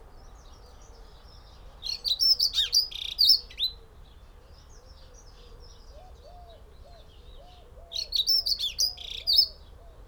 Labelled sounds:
Dunnock (Prunella modularis)
- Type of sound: song
- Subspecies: occidentalis
- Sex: male
- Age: adult
- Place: Ryedale District (near Helperthorpe), North Yorkshire, England, United Kingdom
- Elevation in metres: 80
- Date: 2023-02-07 08:18
- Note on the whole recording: Dunnock song ... time edited unattended extended recording ... background noise